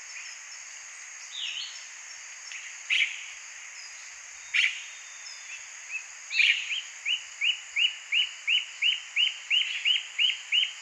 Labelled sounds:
Rufous-capped Nunlet (Nonnula ruficapilla)
- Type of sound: song